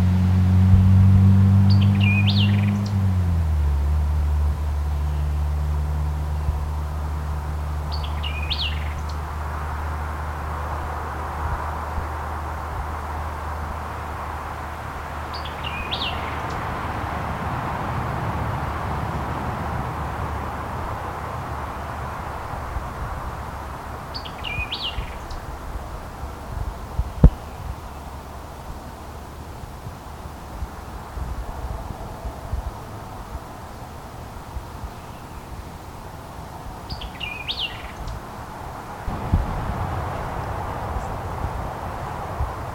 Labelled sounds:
White-eyed Vireo (Vireo griseus)
- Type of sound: song